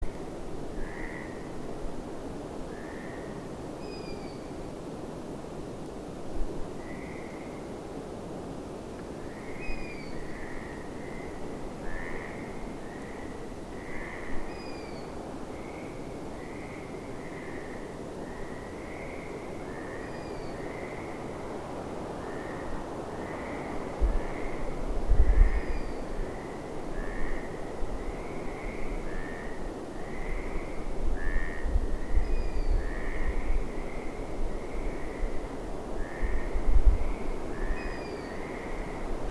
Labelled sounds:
Long-eared Owl (Asio otus)
- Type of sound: begging call
- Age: juvenile
- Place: Sierra de Segura (near Orcera), Jaén, Andalusia, Spain
- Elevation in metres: 1300
- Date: 2020-05-16 23:30
- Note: Mediterranean tree frogs background